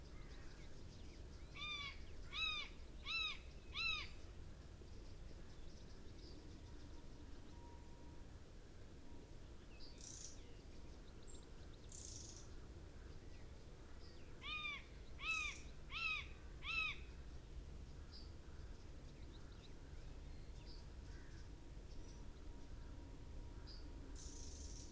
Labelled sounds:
Common Buzzard (Buteo buteo)
- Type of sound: call
- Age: juvenile
- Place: Ryedale District (near Weaverthorpe), North Yorkshire, England, United Kingdom
- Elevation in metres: 120
- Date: 2015-07-30 07:10
- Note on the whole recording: Juvenile buzzard call ... not filtered ... parabolic ... background and wind turbine noise